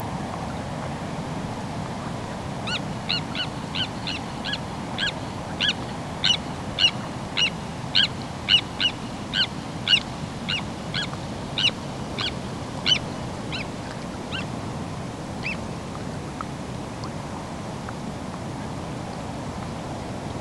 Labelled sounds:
Sandwich Tern (Thalasseus sandvicensis)
- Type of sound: call, nocturnal flight call, short calls
- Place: Ireland (near Ballyvoge), Cork, County Cork, Ireland
- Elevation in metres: 50
- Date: 2021-07-30 03:00